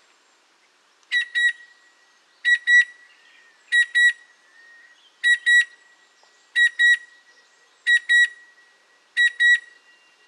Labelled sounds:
Chestnut-winged Cuckoo (Clamator coromandus)